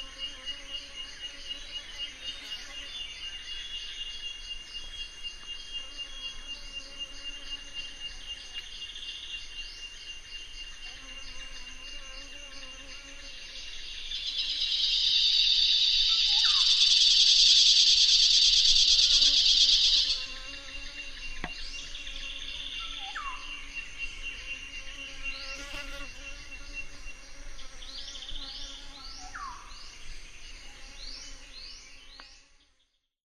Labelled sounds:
Olive-green Camaroptera (Camaroptera chloronota)